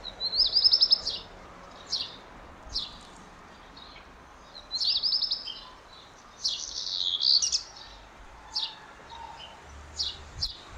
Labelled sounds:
Black Redstart (Phoenicurus ochruros)
- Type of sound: song
- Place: Rua Monte de Castro, São vicente, Braga, Portugal
- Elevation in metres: 190
- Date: 2024-04-11 11:03